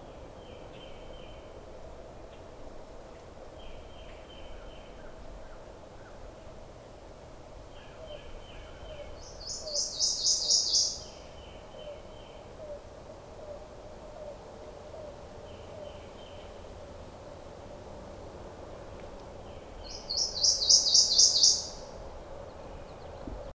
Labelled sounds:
Prothonotary Warbler (Protonotaria citrea)
- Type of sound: song